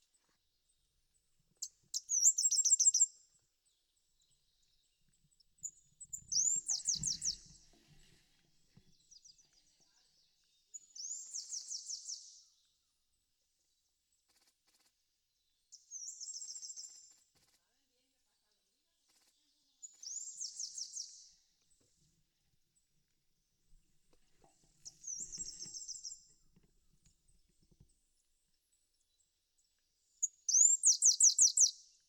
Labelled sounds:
Rufous-capped Brushfinch (Atlapetes pileatus)
- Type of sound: song